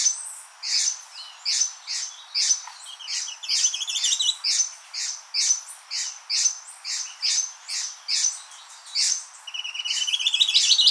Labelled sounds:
Wedge-billed Woodcreeper (Glyphorynchus spirurus)
- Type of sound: song